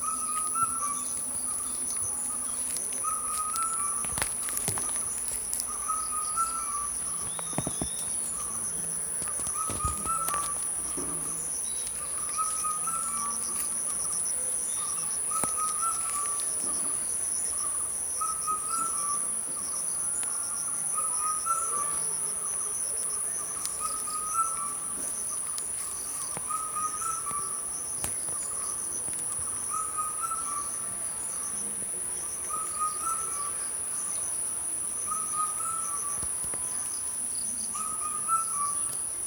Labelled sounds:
Indian Cuckoo (Cuculus micropterus)
- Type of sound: song